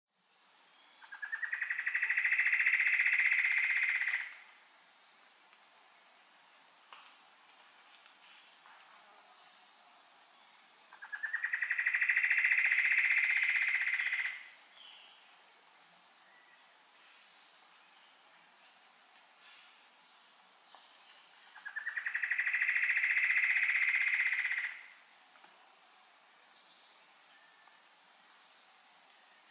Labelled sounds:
Plumbeous Antbird (Myrmelastes hyperythrus)
- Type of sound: song
- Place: Peru ARCC, Madre de Dios, Peru
- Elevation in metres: 240
- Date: 2013-03-01 09:47